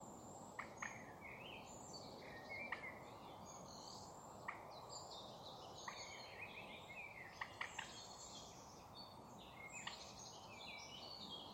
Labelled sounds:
Common Moorhen (Gallinula chloropus)
- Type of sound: alarm call
- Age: adult
- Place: Solna, Solna Municipality, Stockholms län, Sweden
- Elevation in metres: 20
- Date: 2022-06-04 06:00